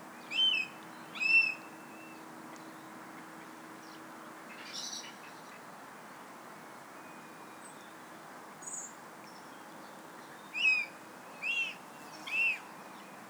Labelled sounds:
Common Buzzard (Buteo buteo)
- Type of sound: call